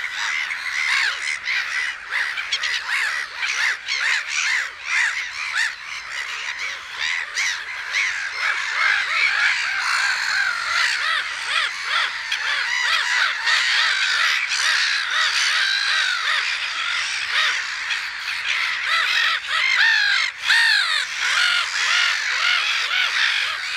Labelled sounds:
Black-headed Gull (Chroicocephalus ridibundus)